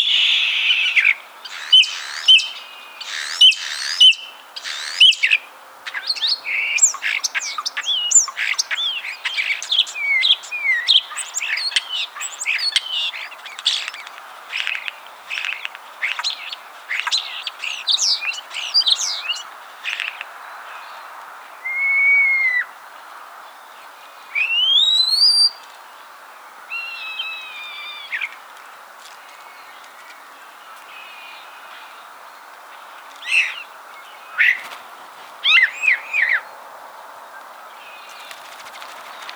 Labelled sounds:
Common Starling (Sturnus vulgaris)
- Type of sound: song